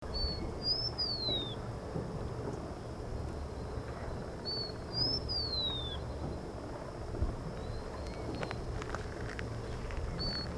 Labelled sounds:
Rufous-collared Sparrow (Zonotrichia capensis)
- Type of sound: song
- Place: Montaña de Izopo, Francisco Morazán, Honduras
- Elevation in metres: 1600
- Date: 2016-04-29 16:30